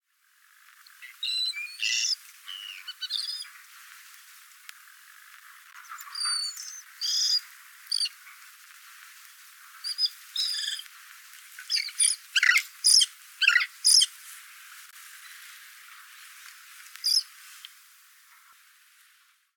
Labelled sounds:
Lesser Crested Tern (Thalasseus bengalensis)
- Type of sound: alarm call
- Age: adult
- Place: Sekinchan, Selangor, Malaysia
- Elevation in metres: 0
- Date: 2023-11-17 08:30
- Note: offshore. Prevent other birds from trying to take over its territory